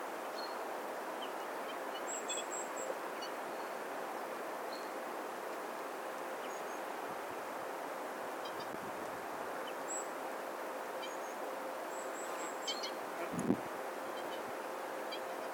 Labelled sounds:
Corsican Finch (Carduelis corsicana)
- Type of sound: call
- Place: Asco, Haute-Corse, Corse, France
- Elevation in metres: 500
- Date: 2019-01-01 10:30